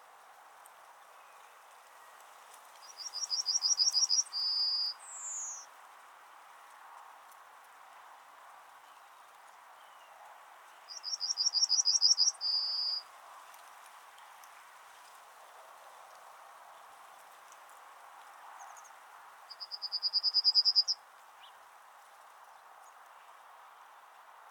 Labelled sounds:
Yellowhammer (Emberiza citrinella)